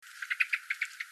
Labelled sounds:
Common Blackbird (Turdus merula)
- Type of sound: alarm call
- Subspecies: merula
- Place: Holywell Pond, Northumberland, United Kingdom
- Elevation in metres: 35
- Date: 2010-12-12 15:00